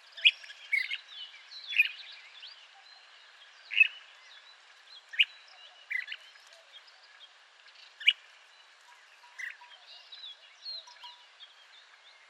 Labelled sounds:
Brown-crested Flycatcher (Myiarchus tyrannulus)
- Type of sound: call